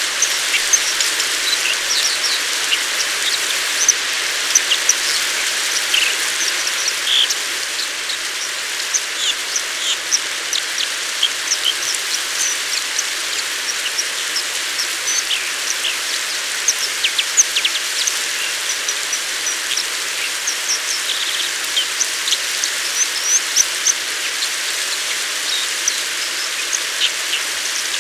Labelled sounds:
White-throated Dipper (Cinclus cinclus)